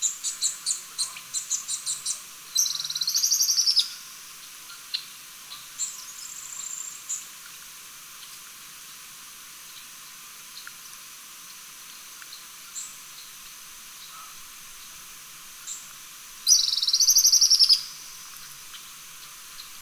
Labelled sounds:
Southern Bristle Tyrant (Pogonotriccus eximius)
- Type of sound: song